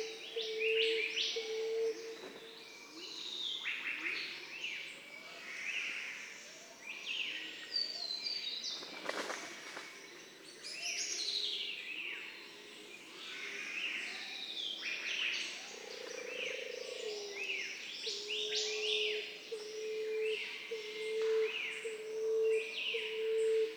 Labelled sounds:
Pacific Emerald Dove (Chalcophaps longirostris)